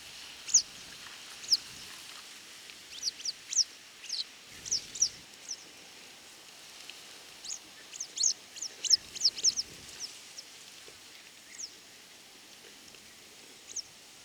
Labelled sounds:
Western Yellow Wagtail (Motacilla flava)
- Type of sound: flight call
- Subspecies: cinereocapilla
- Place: Arrondissement de Bastia (near Rogliano), Haute-Corse, Corsica, France
- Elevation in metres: 10
- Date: 2023-04-28 18:00